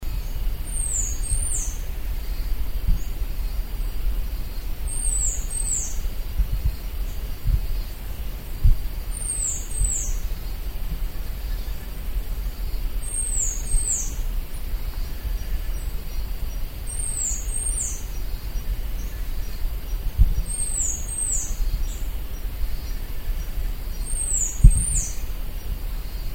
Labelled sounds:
Half-collared Sparrow (Arremon semitorquatus)
- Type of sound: song
- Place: FLONA da Ipanema, Ipero, Brazil
- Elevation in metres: 550
- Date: 2011-02-15 07:00